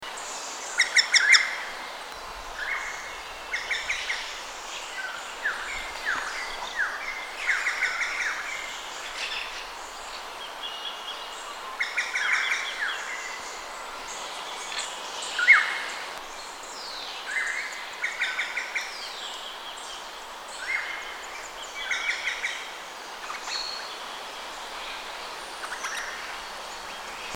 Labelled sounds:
Crimson Rosella (Platycercus elegans)
- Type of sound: call
- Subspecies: flaveolus
- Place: Gulpa Island State Forest, NSW, Australia
- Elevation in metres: 100
- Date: 2015-10-14 10:04